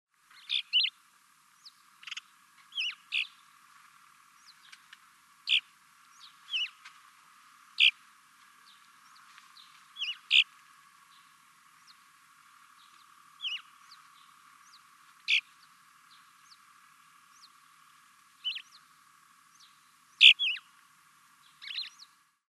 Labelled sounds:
Cape Sparrow (Passer melanurus)
- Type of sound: call
- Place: Sani Pass road, Lesotho
- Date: 2014-10-28 15:00